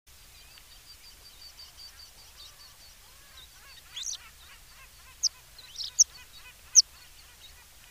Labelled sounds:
Western Yellow Wagtail (Motacilla flava)
- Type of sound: call
- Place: salinas de bonanza, sanlúcar de barrameda, cádiz, andalucía, Spain
- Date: 2016-08-07